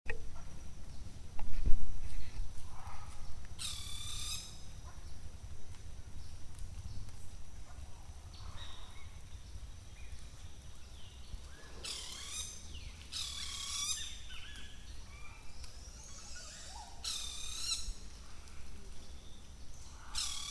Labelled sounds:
Boat-billed Flycatcher (Megarynchus pitangua)
- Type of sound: call
- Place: Copan Ruinas, Copan, Honduras
- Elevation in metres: 700
- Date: 2014-10-12 09:00